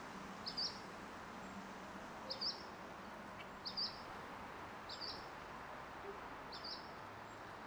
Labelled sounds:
Hume's Leaf Warbler (Phylloscopus humei)
- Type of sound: call
- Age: adult
- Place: Utrecht, Utrecht, Utrecht, Netherlands
- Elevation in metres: 0
- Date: 2024-02-04 12:55